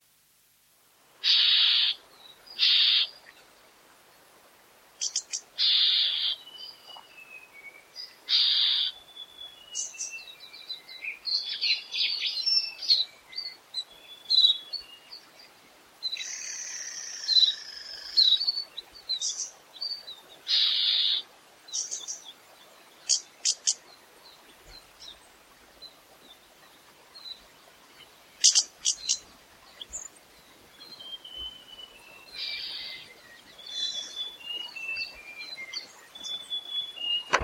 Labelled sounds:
Buff-banded Thicketbird (Cincloramphus bivittatus)
- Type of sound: call
- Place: about 4-5 km from the Indonesian border, East Timor
- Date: 2005-05-04
- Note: Previously published on AVoCet as AV4156. Certainty: slightly less than 100%. ID determined by: not specifically indicated; recordist normally sees birds recorded and indicates if any question. GPS: Google Earth. noise reduction